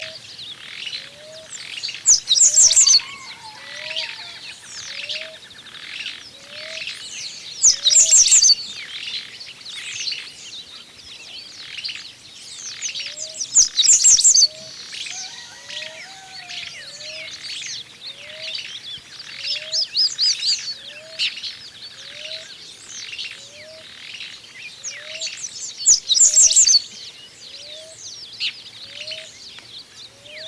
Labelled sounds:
Black-faced Grassquit (Melanospiza bicolor)